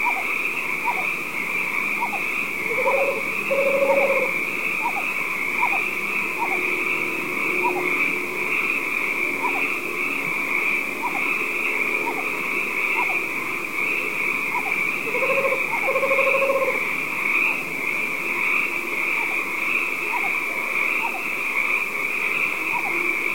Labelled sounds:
Western Screech Owl (Megascops kennicottii)